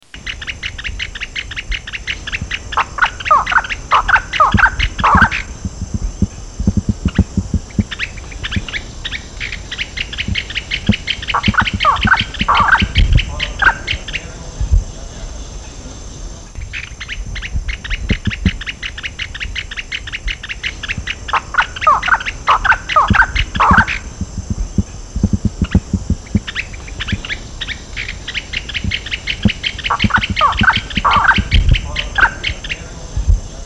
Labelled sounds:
Yellow Tyrannulet (Capsiempis flaveola)
- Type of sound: call, song
- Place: Mato Grosso; Rio Cristalino, near Cristalino Jungle Lodge, from the tower, Brazil
- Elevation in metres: 240
- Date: 1996-11-12 10:00